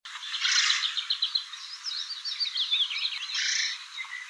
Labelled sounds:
Pallid Harrier (Circus macrourus)
- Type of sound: song
- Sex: male
- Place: Alphen aan den Rijn, Alphen aan Den Rijn, Zuid-Holland, Netherlands
- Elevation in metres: 0
- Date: 2017-05-01 14:28
- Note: Adult male during flight display. Due to windy conditions and distance to source, sound needed to be edited considerably. The current sound file is a combination of best retrieved song parts